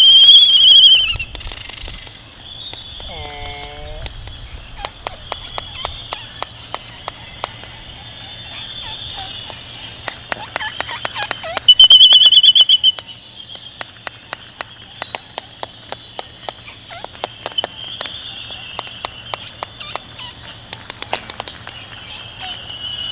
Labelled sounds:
Laysan Albatross (Phoebastria immutabilis)